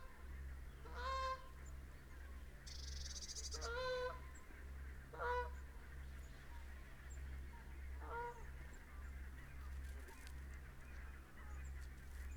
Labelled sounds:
Canada Goose (Branta canadensis)
- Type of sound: call, flight call
- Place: Caerlaverock WWT, Dumfriesshire, Scotland, United Kingdom
- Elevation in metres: 10
- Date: 2021-01-22 08:31